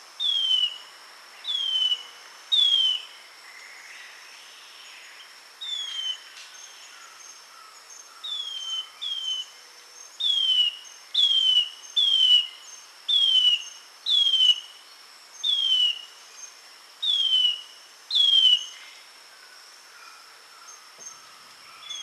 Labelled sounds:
Alagoas Antwren (Myrmotherula snowi)